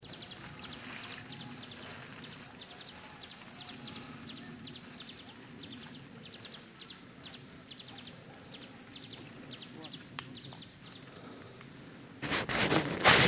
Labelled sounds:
Streaked Spiderhunter (Arachnothera magna)
- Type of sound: call
- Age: adult
- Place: Chandanaish Upazila, Chittagong District, Chittagong Division, Bangladesh
- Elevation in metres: 110
- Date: 2019-11-08 10:00